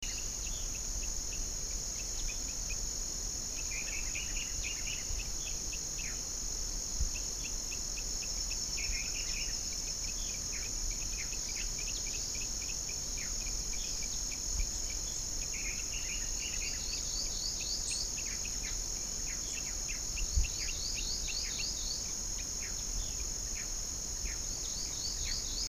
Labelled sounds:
Eared Pygmy Tyrant (Myiornis auricularis)
- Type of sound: call
- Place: Salseiro, Vidal Ramos, Santa Catarina, Brazil
- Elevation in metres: 400
- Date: 2010-01-15 08:45